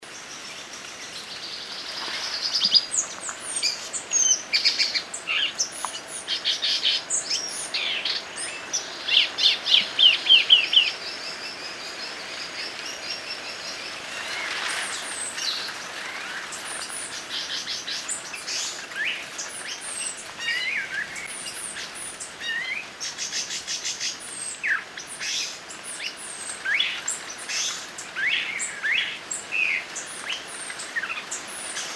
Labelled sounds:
Violaceous Euphonia (Euphonia violacea)
- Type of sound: imitation
- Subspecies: aurantiicollis
- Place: Murici, Alagoas, Brazil
- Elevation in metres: 550
- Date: 2004-03-20 06:45
- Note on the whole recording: Near the reserve. Humid forest edge. Includes imitations of Chestnut-bellied Euphonia, Moustached Wren, Rufous-bellied Thrush, Blue-backed Manakin, Black-cheeked Gnateater and Pale-breasted Thrush